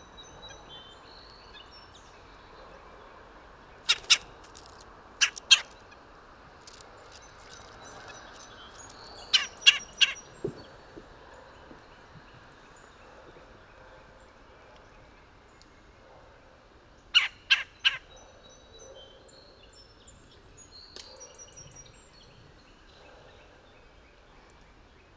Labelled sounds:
Red-bellied Woodpecker (Melanerpes carolinus)